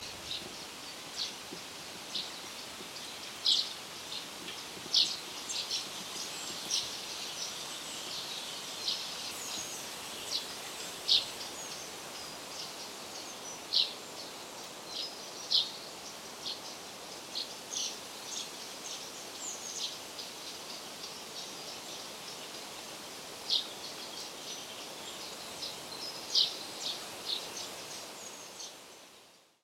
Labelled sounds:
Common Chaffinch (Fringilla coelebs)
- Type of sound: begging call
- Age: juvenile
- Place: Aulnay, Vienne, Nouvelle-Aquitaine, France
- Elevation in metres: 90
- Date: 2020-05-27 12:00
- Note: Mixed forest. Young are perched